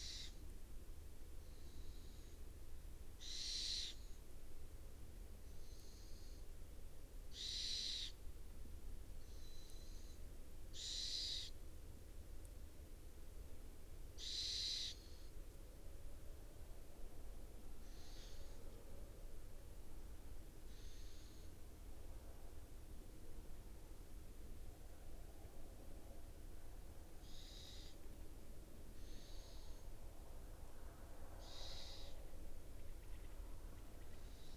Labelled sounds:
Little Owl (Athene noctua)
- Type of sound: call